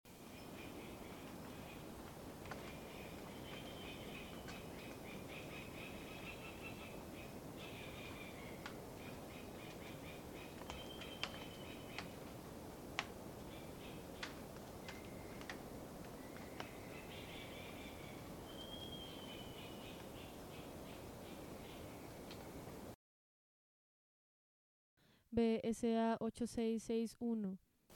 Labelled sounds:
Southern Mountain Cacique (Cacicus chrysonotus)
- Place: Vereda Carrizal, Sisavita, Colombia
- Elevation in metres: 2400
- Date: 2002-03-21